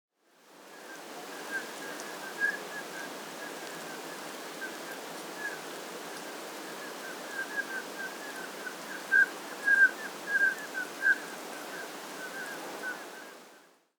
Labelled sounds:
Common Scoter (Melanitta nigra)
- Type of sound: nocturnal flight call
- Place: Ireland, Kingscourt, County Cavan
- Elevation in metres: 60
- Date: 2021-05-09 00:00
- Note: *No filtering. Some noise reduction. Light wind and rain. *Flyover. 00.15 AM. Dun A RÍ Forest Park, Cavan, Ireland. Birds flying considerable distant from ground